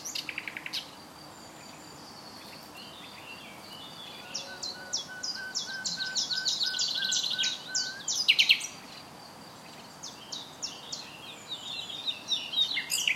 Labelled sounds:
Common Nightingale (Luscinia megarhynchos)
- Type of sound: song